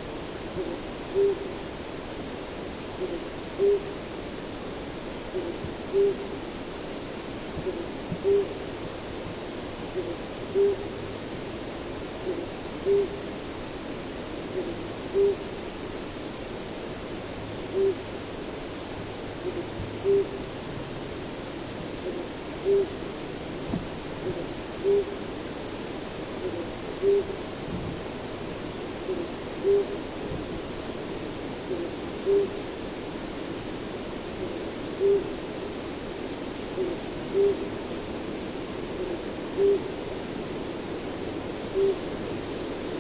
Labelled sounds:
Flammulated Owl (Psiloscops flammeolus)
- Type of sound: call